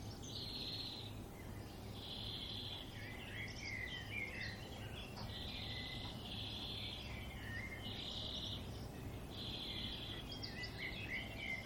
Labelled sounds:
European Greenfinch (Chloris chloris)
- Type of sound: call, song
- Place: Region Hannover (near Uetze), Niedersachsen, Germany
- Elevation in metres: 60
- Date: 2021-06-22 07:17
- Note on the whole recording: Tascam DR-05X – recording not modified. Habitat: House gardens